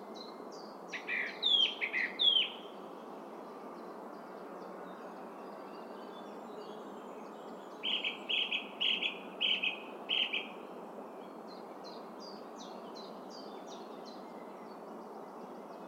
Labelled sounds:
Song Thrush (Turdus philomelos)
- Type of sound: song